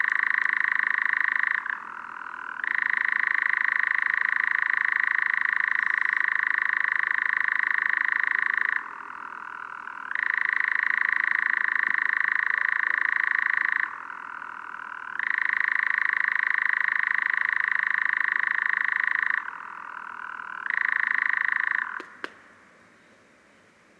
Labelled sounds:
European Nightjar (Caprimulgus europaeus)
- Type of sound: song
- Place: Penderi, Valles pagasts, Latvia
- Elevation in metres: 40
- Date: 2005-06-10 01:30